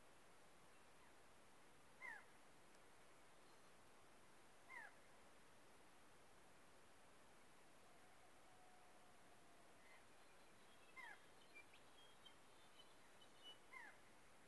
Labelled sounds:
Barred Forest Falcon (Micrastur ruficollis)
- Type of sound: call